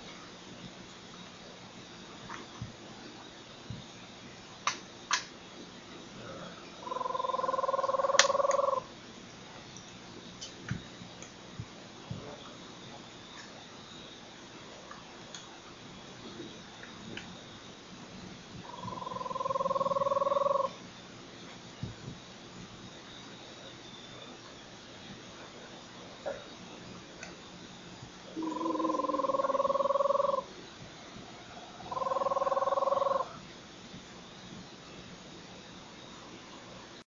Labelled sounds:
West Peruvian Screech Owl (Megascops roboratus)
- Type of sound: song